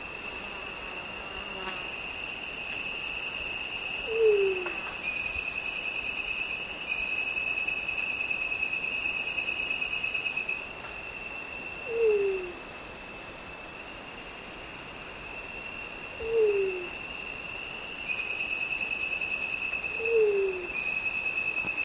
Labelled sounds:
Russet-crowned Quail-Dove (Zentrygon goldmani)
- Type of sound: call